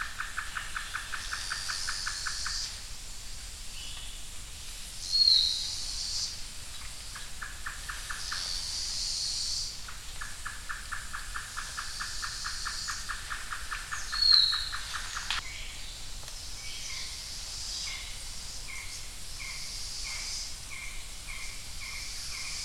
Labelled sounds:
Blackish Tapaculo (Scytalopus latrans)
- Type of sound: song